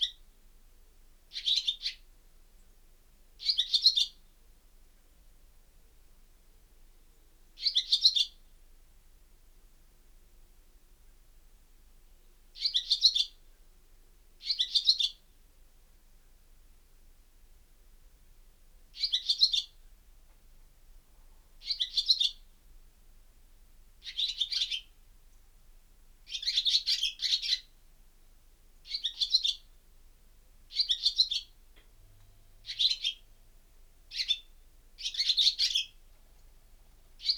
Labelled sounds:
Barn Swallow (Hirundo rustica)
- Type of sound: song